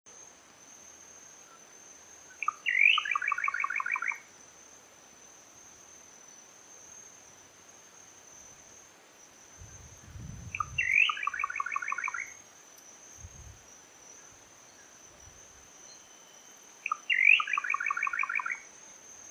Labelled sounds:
Little Nightjar (Setopagis parvula)
- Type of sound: song
- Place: Santa Rita do Novo Destino, Goiás, Chácara Jayrson, Brazil
- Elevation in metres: 500
- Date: 2017-09-06 21:58